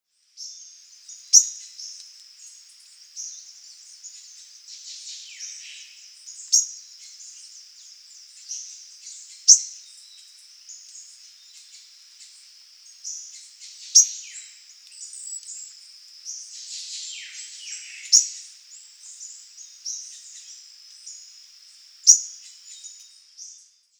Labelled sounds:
Sulawesi Bush Warbler (Locustella castanea)
- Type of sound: call
- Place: Lore Lindu National Park, Sulawesi, Indonesia
- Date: 2007-09-28